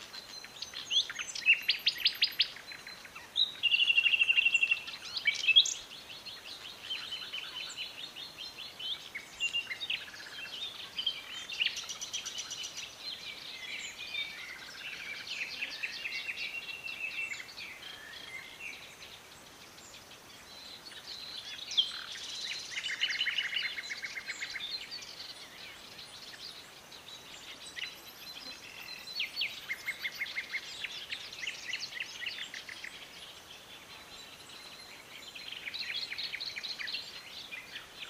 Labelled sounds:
Common Nightingale (Luscinia megarhynchos)